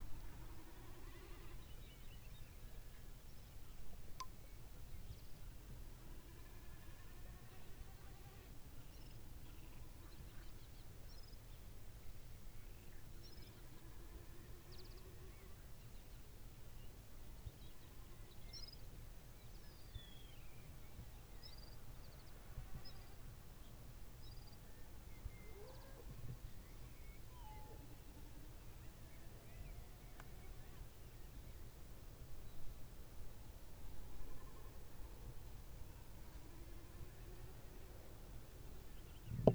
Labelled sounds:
Common Snipe (Gallinago gallinago)
- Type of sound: drumming
- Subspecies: gallinago
- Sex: male
- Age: adult
- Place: Pico Gaspar, Angra do Heroísmo, Azores, Portugal
- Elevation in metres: 550
- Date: 2023-06-01 19:30